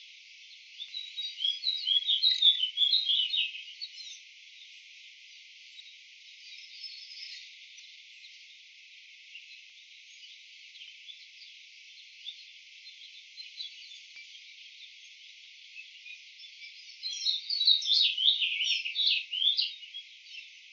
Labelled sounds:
House Finch (Haemorhous mexicanus)
- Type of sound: song
- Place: Beaufort, Beaufort County, South Carolina, United States
- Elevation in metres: 10
- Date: 2013-04-17 08:00
- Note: In the parc of our hotel. Some trees. It could be Orchard Oriole (Icterus spurius). Thank you for advises. Bernard BOUSQUET